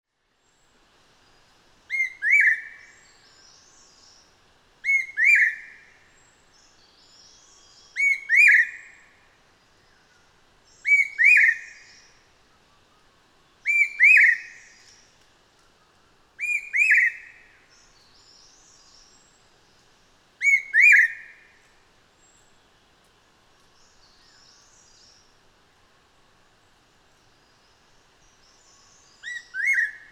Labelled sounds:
Common Hawk-Cuckoo (Hierococcyx varius)
- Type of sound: call
- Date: 2019-04-20 12:48